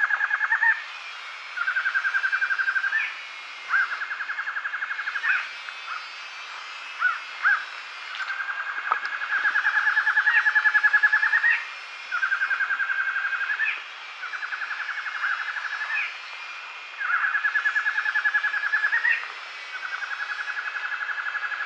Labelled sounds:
Black-crowned Antshrike (Thamnophilus atrinucha)
- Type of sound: song